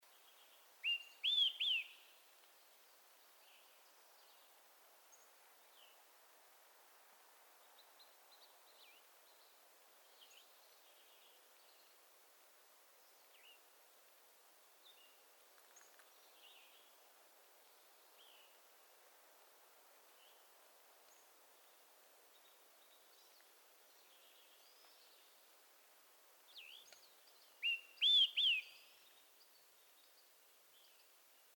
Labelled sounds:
Olive-sided Flycatcher (Contopus cooperi)
- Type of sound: song
- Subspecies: majorinus
- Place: La Corona Arriba, Sierra San Pedro Martir, Baja California, Mexico
- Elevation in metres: 2500
- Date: 2001-06-16 16:05
- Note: subspecies of Todd, see Unitt